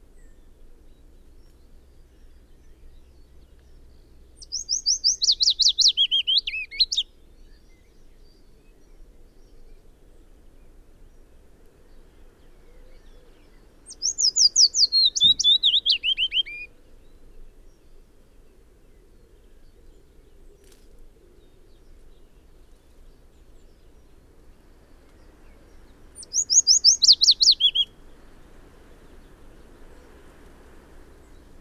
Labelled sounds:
Willow Warbler (Phylloscopus trochilus)
- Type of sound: song